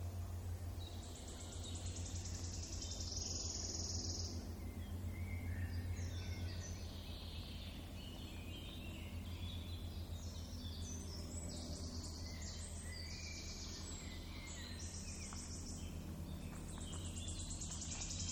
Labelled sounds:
Wood Warbler (Phylloscopus sibilatrix)
- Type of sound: song
- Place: Region Hannover (near Uetze), Niedersachsen, Germany
- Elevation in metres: 60
- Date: 2021-06-07 13:37
- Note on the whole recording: Tascam DR-05X – recording not modified. Recorded in dense forest